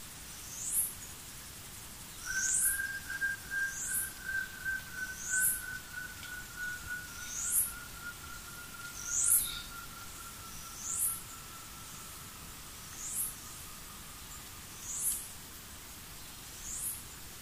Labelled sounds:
Schwartz's Antthrush (Chamaeza turdina)
- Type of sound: song
- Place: Reserva Natural Los Ariscos, Pitalito, Huila, Colombia
- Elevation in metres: 1900
- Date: 2018-01-16 04:30